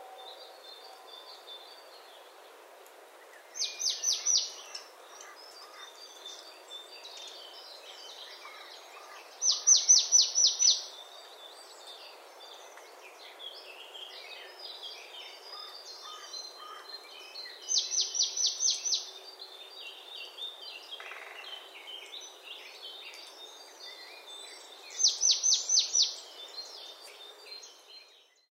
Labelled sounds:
Marsh Tit (Poecile palustris)
- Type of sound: song